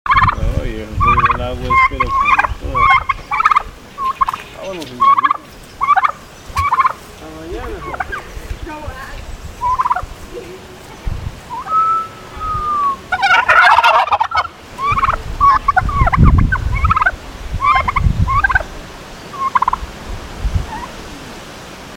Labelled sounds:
Wild Turkey (Meleagris gallopavo)
- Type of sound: song
- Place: San Carlos Guaroa, Meta, Colombia
- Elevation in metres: 220
- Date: 2013-10-05 11:30